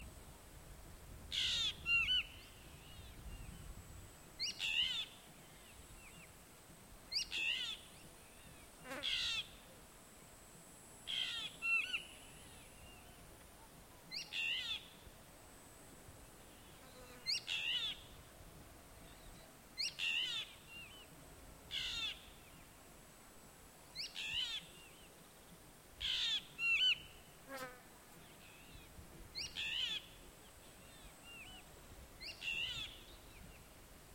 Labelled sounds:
Glossy-backed Drongo (Dicrurus divaricatus)
- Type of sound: call
- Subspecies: divaricatus
- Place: Parc National de la Comoé, near Kafolo., Ivory Coast
- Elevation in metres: 220
- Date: 2016-05-02 18:00
- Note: Synchronous duet lasting several minutes